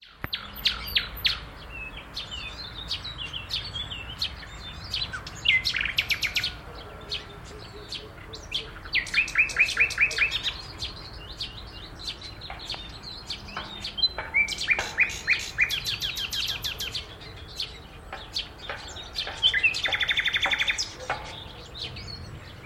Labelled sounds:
Common Nightingale (Luscinia megarhynchos)
- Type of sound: song
- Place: Berlin, Berlin, Germany
- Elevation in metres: 70
- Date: 2009-04-25 00:00